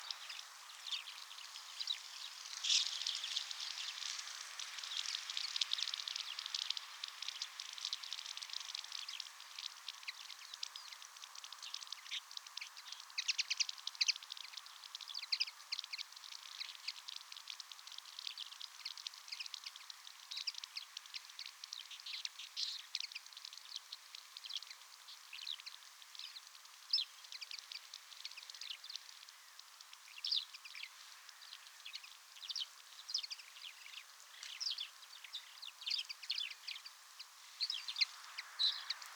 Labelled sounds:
Corn Bunting (Emberiza calandra)
- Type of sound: call, flight call, interaction buzz calls in flight
- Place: Corbreuse, Essonne, Île-de-France, France
- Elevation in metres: 150
- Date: 2020-01-18 09:00